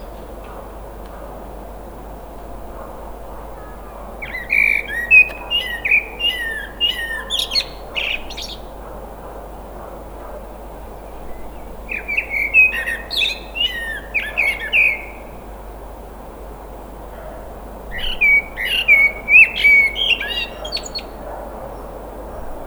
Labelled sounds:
Common Blackbird (Turdus merula)
- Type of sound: song